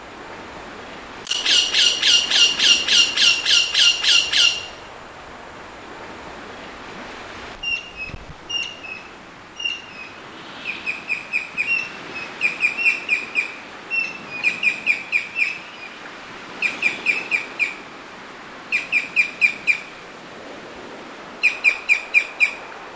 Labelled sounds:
Beach Kingfisher (Todiramphus saurophagus)
- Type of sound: call, song
- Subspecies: saurophagus
- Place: Weda, Central Halmahera, North Maluku, Indonesia
- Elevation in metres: 200
- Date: 2013-09-14 10:30
- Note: In beach side habitat some where on the west of the island on the drive east